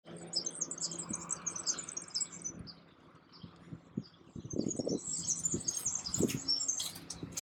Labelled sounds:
European Serin (Serinus serinus)
- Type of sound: song
- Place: S. Antonino, Centri Commerciali (near Sant'Antonino), Bellinzona, Ticino, Switzerland
- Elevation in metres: 200
- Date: 2017-06-06 08:00